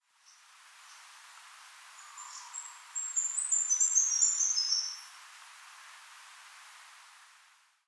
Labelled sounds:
Rufous Fantail (Rhipidura rufifrons)
- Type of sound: song
- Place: Iron Range NP, Queensland, Australia
- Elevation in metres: 50
- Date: 2013-07-22 16:00
- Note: Recording modified: high pass filter (< 1000 Hz), amplifying, noise removal